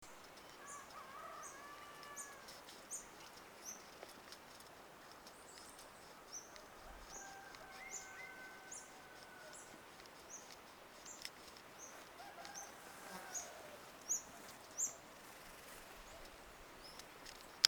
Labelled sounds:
Amethyst-throated Mountaingem (Lampornis amethystinus)
- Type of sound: song
- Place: Chelemha Private Reserve, Alta Verapaz, Guatemala
- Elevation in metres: 2100
- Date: 2015-03-18 07:45
- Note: Song and wing vibration noise given in flight, part of display